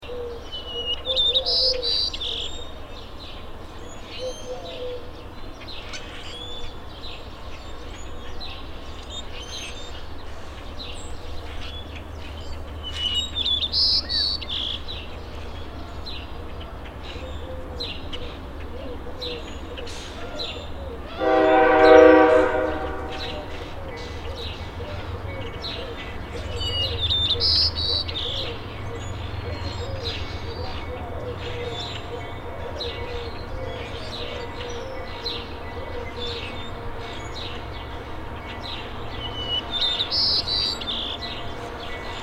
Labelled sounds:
White-crowned Sparrow (Zonotrichia leucophrys)
- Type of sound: call, song, including chase calls, song and calls
- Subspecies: gambelii
- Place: Chaplin, SK, Canada
- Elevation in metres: 670
- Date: 2013-05-11 07:55